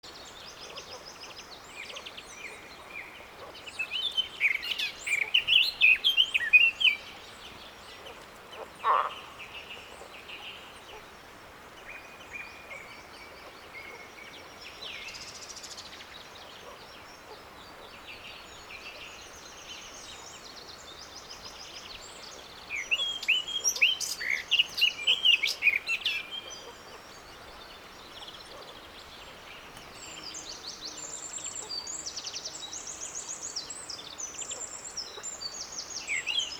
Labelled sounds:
Eurasian Blackcap (Sylvia atricapilla)
- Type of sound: song
- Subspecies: dammholzi
- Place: Sym, Astara, Azerbaijan
- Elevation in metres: 500
- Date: 2019-04-17 08:00